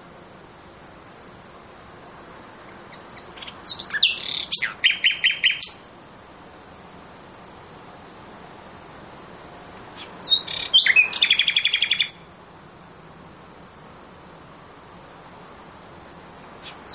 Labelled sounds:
Common Nightingale (Luscinia megarhynchos)
- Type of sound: song